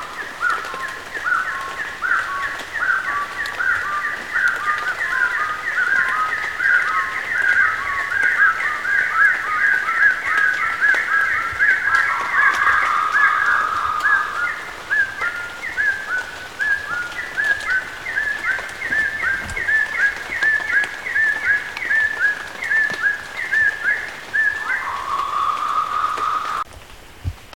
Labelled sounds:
White-cheeked Partridge (Arborophila atrogularis)
- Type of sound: song